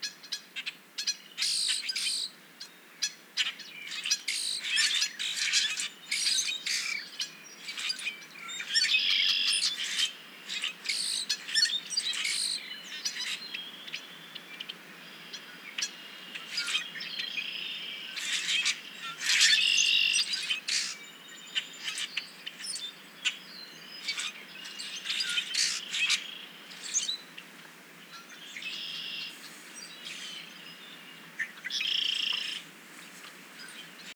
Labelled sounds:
Common Grackle (Quiscalus quiscula)